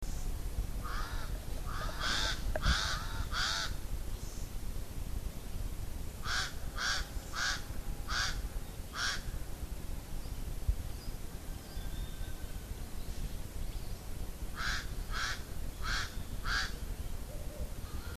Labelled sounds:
Pied Crow (Corvus albus)
- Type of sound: call
- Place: Hrs Ethiopia Addis Ababa
- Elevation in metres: 2340
- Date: 2009-12-29 13:36